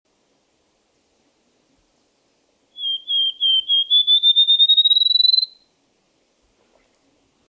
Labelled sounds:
Field Sparrow (Spizella pusilla)
- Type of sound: song
- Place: Newton Hills SP, Lincoln Co., South Dakota, United States
- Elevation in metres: 500
- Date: 2002-05-20